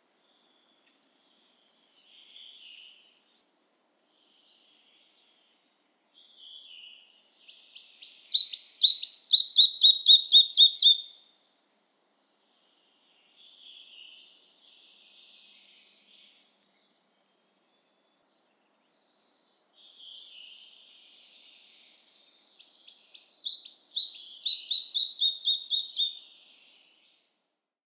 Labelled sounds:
Red-breasted Flycatcher (Ficedula parva)
- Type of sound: song